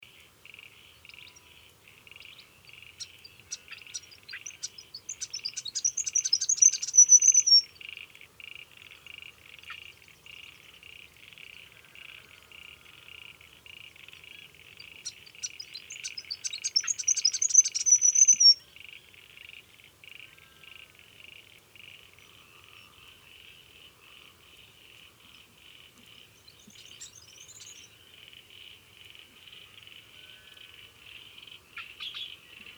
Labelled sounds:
Grey Fantail (Rhipidura albiscapa)
- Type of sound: song
- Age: adult
- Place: Wesley Vale, Latrobe Council, Tasmania, Australia
- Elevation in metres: 0
- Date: 2019-10-23 09:00